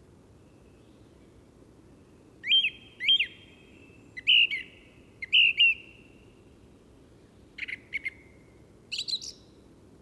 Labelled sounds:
Song Thrush (Turdus philomelos)
- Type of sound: song